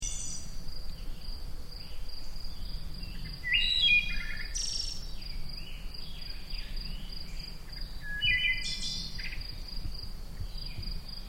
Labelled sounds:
Wood Thrush (Hylocichla mustelina)
- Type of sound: song
- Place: Yale-Meyers Forest, Union, Tolland County, Connecticut, United States
- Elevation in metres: 240
- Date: 2014-06-08 20:30